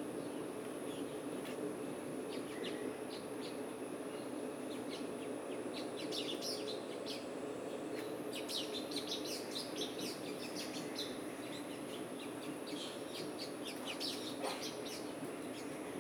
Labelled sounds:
Black Bulbul (Hypsipetes leucocephalus)
- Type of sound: call